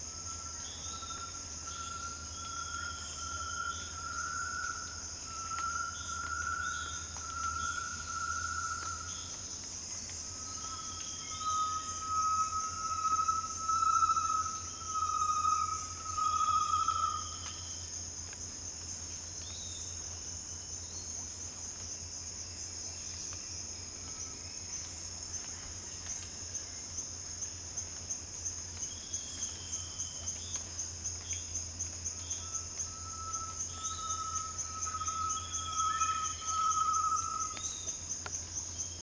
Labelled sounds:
Great Tinamou (Tinamus major)
- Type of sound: call